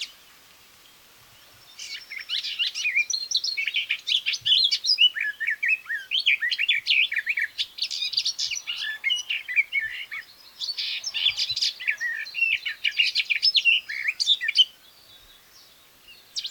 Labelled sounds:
Garden Warbler (Sylvia borin)
- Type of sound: song